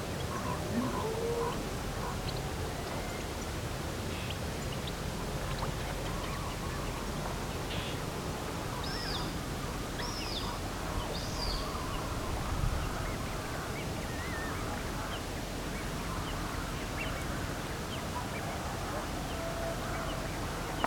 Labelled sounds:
Western Marsh Harrier (Circus aeruginosus)
- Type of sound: begging call